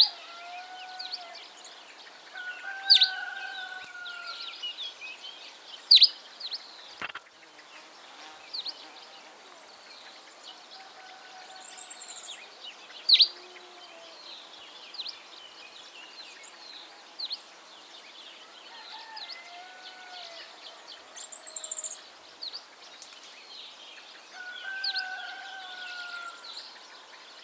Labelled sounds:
Canary Islands Chiffchaff (Phylloscopus canariensis)